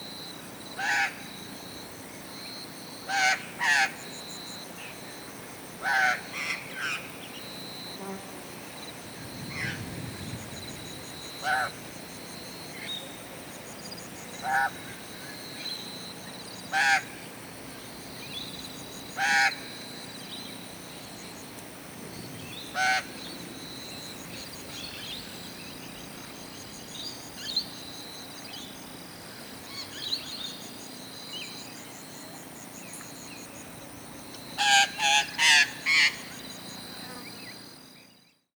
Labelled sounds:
Australian Magpie (Gymnorhina tibicen)
- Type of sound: call